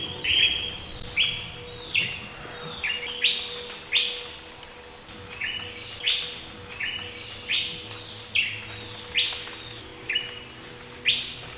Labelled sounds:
Cream-vented Bulbul (Pycnonotus simplex)
- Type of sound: song
- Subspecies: simplex
- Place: Menanggol tributary, Lower Kinabatangan River, Sabah, Borneo, Malaysia
- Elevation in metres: 10
- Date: 2013-08-21 08:00